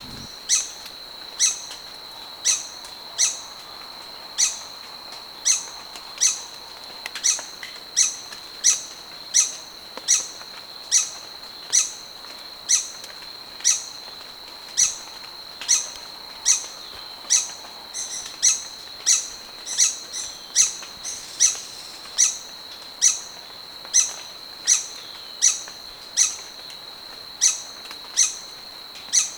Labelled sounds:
Green Hermit (Phaethornis guy)
- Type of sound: song
- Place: Suaita, Santander, Colombia
- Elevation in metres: 1600
- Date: 2014-07-02 11:15
- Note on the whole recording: Otro individuo en Lek. Catalog number Suaita 1800